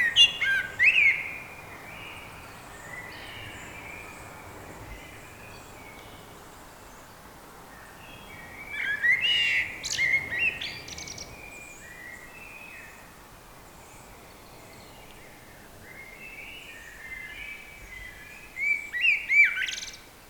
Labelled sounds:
Common Blackbird (Turdus merula)
- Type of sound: song